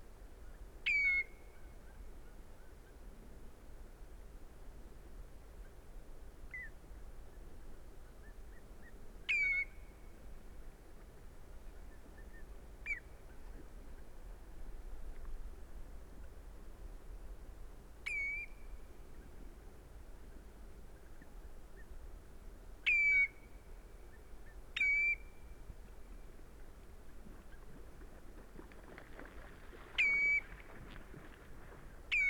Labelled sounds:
Common Redshank (Tringa totanus)
- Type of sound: call